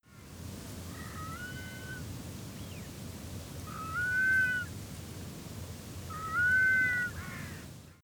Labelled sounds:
Greater Spotted Eagle (Clanga clanga)
- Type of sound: flight call
- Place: Göksu deltası, Silifke, Mersin, Turkey
- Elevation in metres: 0
- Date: 2020-12-22 15:25